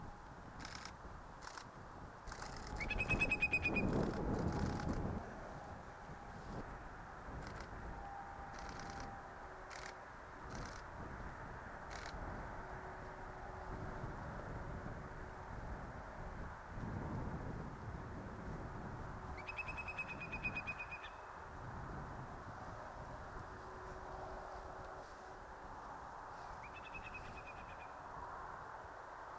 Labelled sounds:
Eurasian Whimbrel (Numenius phaeopus)
- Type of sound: flight call
- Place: Hochfläche östlich Hochdorf an der Enz bei Ludwigsburg, Baden-Württemberg, Germany
- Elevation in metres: 340
- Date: 2022-08-19 14:10